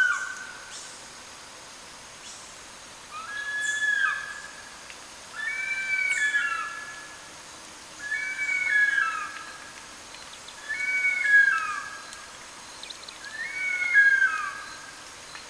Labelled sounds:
Harpy Eagle (Harpia harpyja)
- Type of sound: call